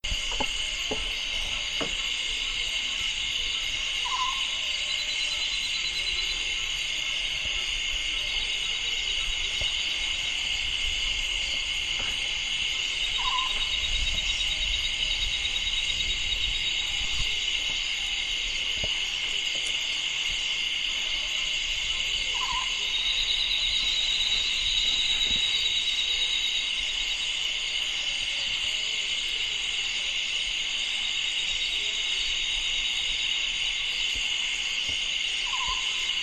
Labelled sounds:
African Scops Owl (Otus senegalensis)
- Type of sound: call
- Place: Mole National Park, Ghana
- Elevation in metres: 460
- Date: 2013-09-23 20:30